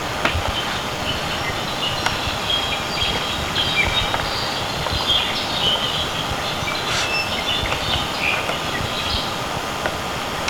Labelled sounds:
Brown-backed Solitaire (Myadestes occidentalis)
- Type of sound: song
- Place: Tamaulipas, Rancho del Cielo, Mexico
- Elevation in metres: 1280
- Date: 1983-06-05